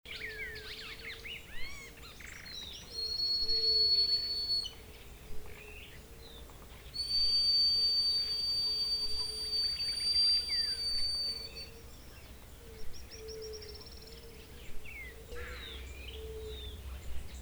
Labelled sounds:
Great Black Hawk (Buteogallus urubitinga)
- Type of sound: call
- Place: Estancia El Matrero, Colonia La Brava, San Javier;, Santa Fe, Argentina
- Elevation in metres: 60
- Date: 2011-08-16 07:00